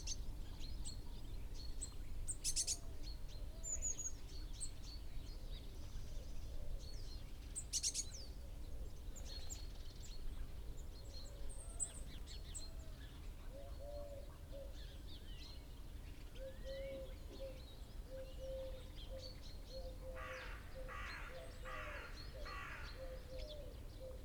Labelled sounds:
Eurasian Blue Tit (Cyanistes caeruleus)
- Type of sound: call